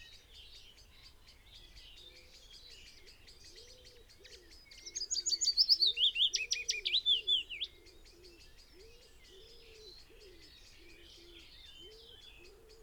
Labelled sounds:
Willow Warbler (Phylloscopus trochilus)
- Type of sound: song